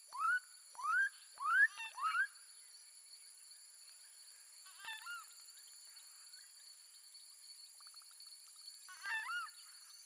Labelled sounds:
Black-capped Donacobius (Donacobius atricapilla)